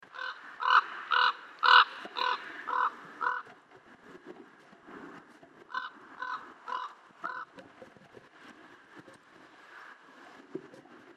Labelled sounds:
Northern Raven (Corvus corax)
- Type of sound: alarm call, call
- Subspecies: clarionensis
- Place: El Doctor, Sonora, Mexico
- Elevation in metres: 5
- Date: 2021-05-16 18:21